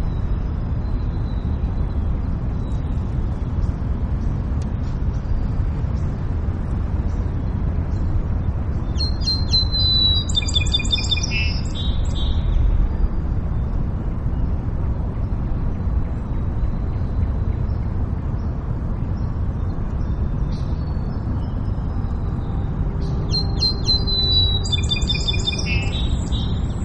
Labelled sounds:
Song Sparrow (Melospiza melodia)
- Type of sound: song